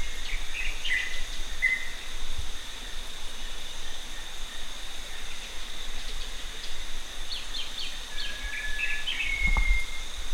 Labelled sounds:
Eastern Bearded Greenbul (Criniger chloronotus)
- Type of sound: call